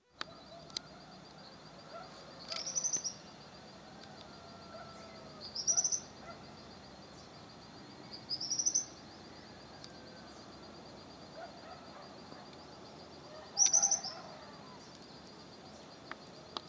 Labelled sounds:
Tropical Kingbird (Tyrannus melancholicus)
- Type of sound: call
- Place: Fusagasugá, Cundinamarca, Colombia
- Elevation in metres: 1500
- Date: 2015-12-20 05:30